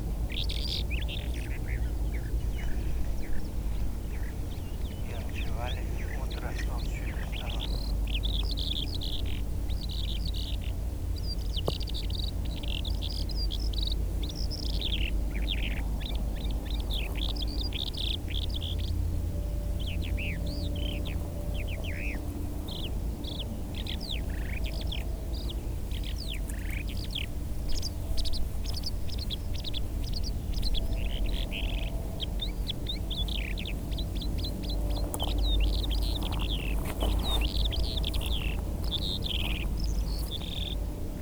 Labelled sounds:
Calandra Lark (Melanocorypha calandra)
- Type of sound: song